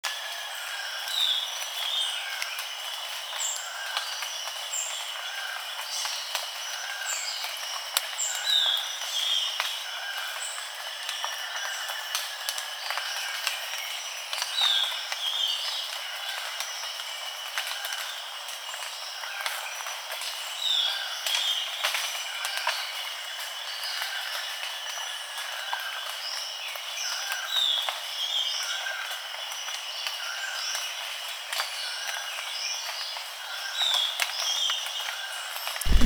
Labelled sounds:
Ringed Antpipit (Corythopis torquatus)
- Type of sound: song
- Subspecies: anthoides
- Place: Caseara, State of Tocantins, Brazil
- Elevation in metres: 180
- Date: 2018-11-27 07:00
- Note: semideciduous/ terra firme forest, on the ground